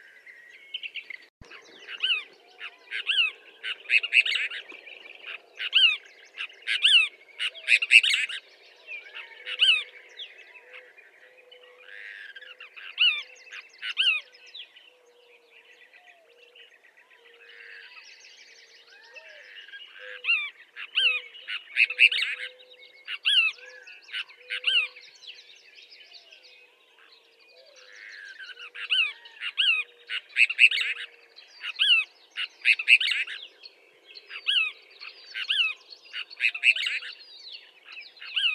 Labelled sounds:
Cassin's Kingbird (Tyrannus vociferans)
- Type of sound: dawn song